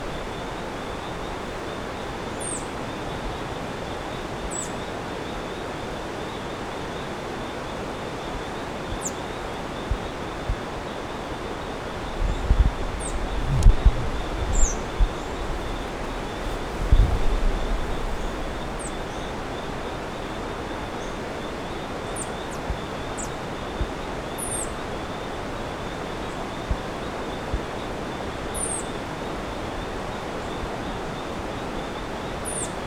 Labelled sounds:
Golden Tanager (Tangara arthus)
- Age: adult
- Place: Villamaría, Caldas, Colombia
- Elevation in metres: 1900
- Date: 2020-12-04 08:31